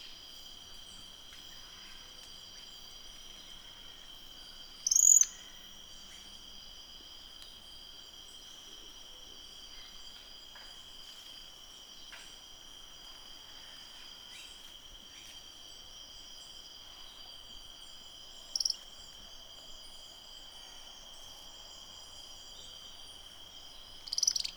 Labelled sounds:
White-bibbed Manakin (Corapipo leucorrhoa)
- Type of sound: lekking